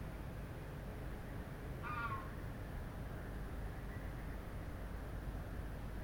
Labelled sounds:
Greylag Goose (Anser anser)
- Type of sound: nocturnal flight call
- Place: Bodegraven, Bodegraven-Reeuwijk, Zuid-Holland, Netherlands
- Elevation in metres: 0
- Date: 2020-05-09 01:17